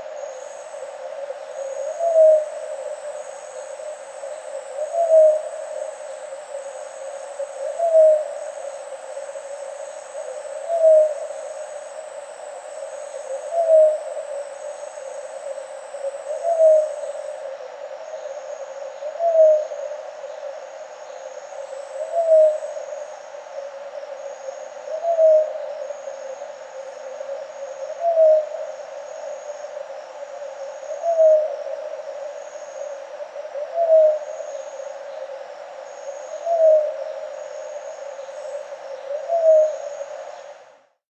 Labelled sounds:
Purplish-backed Quail-Dove (Zentrygon lawrencii)
- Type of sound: song